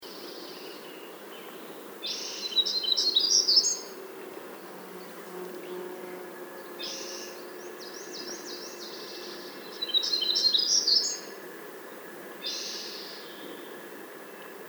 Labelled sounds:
Hermit Warbler (Setophaga occidentalis)
- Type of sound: song
- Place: Alder Springs area, Glenn County, California, United States
- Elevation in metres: 1700
- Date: 2020-06-19 08:24